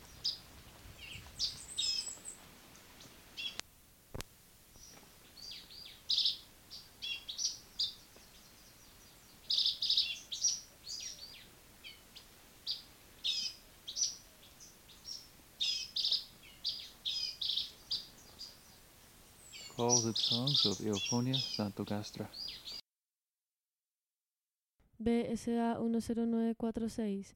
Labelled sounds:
Orange-bellied Euphonia (Euphonia xanthogaster)
- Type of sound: song